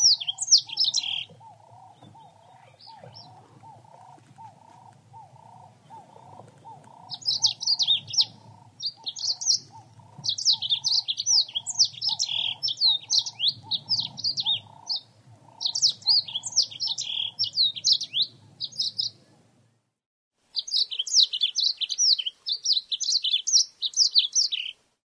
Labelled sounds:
Reichenow's Seedeater (Crithagra reichenowi)
- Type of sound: song